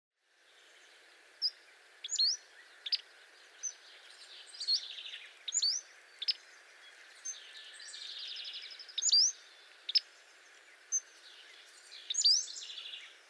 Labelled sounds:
Pacific-slope Flycatcher (Empidonax difficilis)
- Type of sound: call, song
- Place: Bird and Butterfly Garden, Tijuana River Valley Regional Park, San Diego Co, California, United States
- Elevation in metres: 10
- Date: 2013-04-16 09:06